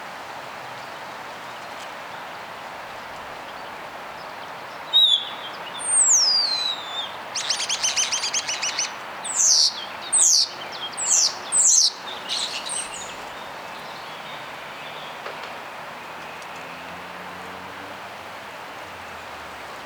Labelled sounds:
Common Starling (Sturnus vulgaris)
- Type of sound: song
- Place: Gemeinde Schlins (near Schlins), Feldkirch, Vorarlberg, Austria
- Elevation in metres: 550
- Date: 2021-04-11 14:00